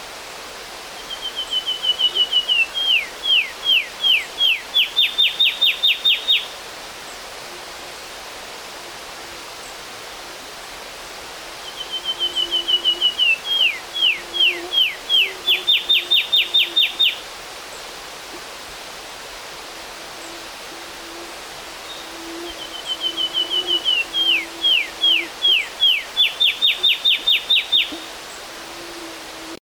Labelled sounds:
Riverbank Warbler (Myiothlypis rivularis)
- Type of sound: song